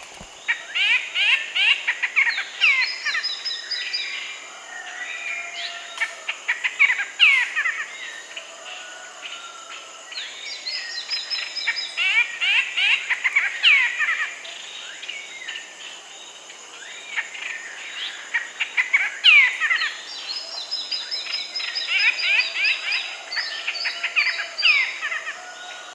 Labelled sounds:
Grey-olive Greenbul (Phyllastrephus cerviniventris)
- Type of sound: song